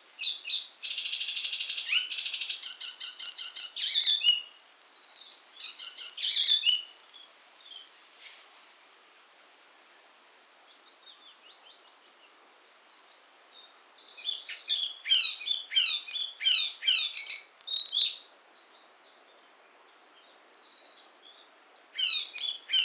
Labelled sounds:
Icterine Warbler (Hippolais icterina)